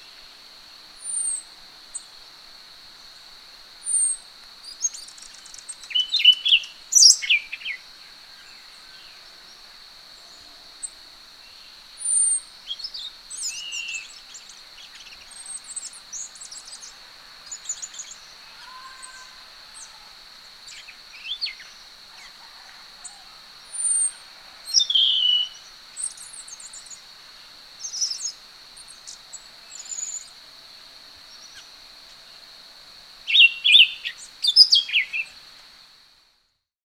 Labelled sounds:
Yellow-legged Thrush (Turdus flavipes)
- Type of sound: song, subsong, song and subsong
- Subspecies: venezuelensis
- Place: RNA Reinita Cielo Azul, San Vicente de Chucurí, Santander, Colombia, 1800m, N
- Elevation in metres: 1800
- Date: 2011-02-01 09:00